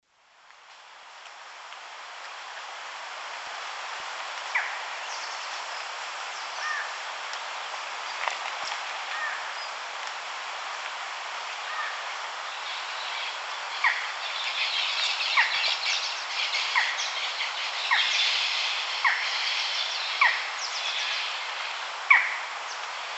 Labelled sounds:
Barred Forest Falcon (Micrastur ruficollis)
- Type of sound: song
- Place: PN Itatiaia-Hotel Simon, Rio de Janeiro, Brazil
- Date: 2004-02-25